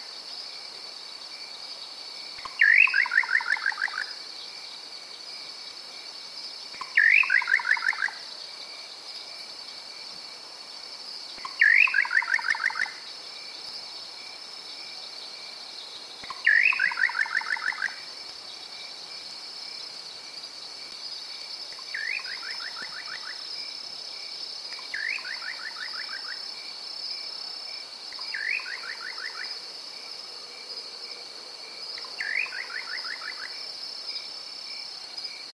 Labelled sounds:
Little Nightjar (Setopagis parvula)
- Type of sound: song